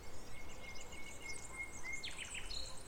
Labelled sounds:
Common Nightingale (Luscinia megarhynchos)
- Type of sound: song
- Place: Baix Camp (near Cambrils), Tarragona, Catalunya, Spain
- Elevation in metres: 0
- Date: 2020-06-07 10:30